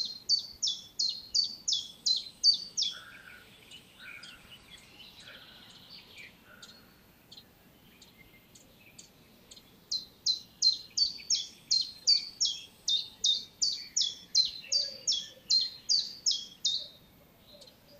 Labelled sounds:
Common Chiffchaff (Phylloscopus collybita)
- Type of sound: song